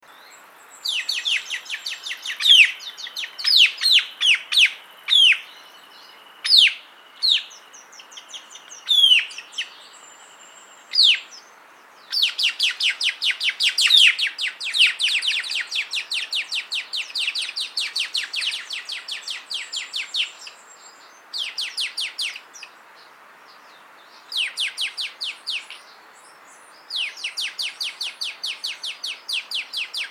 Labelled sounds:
White-capped Tanager (Sericossypha albocristata)
- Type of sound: call
- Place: Tapichalaca NR, Zamora Chinchipe, Ecuador
- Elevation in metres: 2600
- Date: 2018-03-30